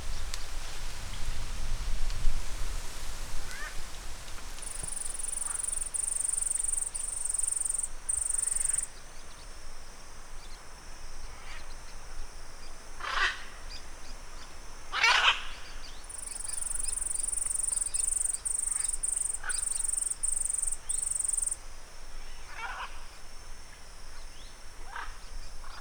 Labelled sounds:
Gilded Sapphire (Hylocharis chrysura)
- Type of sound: song